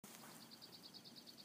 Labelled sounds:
Cirl Bunting (Emberiza cirlus)
- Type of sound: song
- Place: Rocchetta di Vara (near Beverone), Provincia della Spezia, Liguria, Italy
- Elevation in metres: 360
- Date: 2016-06-02 17:00